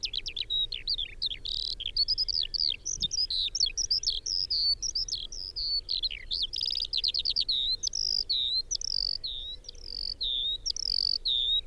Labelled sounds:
Eurasian Skylark (Alauda arvensis)
- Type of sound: song
- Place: Ryedale District (near Helperthorpe), North Yorkshire, England, United Kingdom
- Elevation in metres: 80
- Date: 2012-06-02 06:09